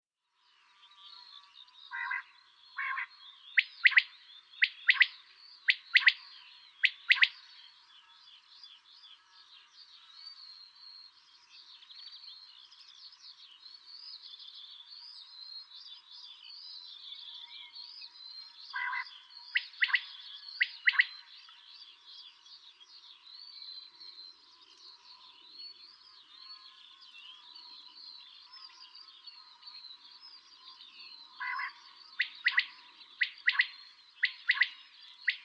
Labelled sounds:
Common Quail (Coturnix coturnix)
- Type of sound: song
- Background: (Achtergrond: Veldleeuwerik)
- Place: Eliksem, Brabant, Belgium
- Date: 2007-05-26 11:15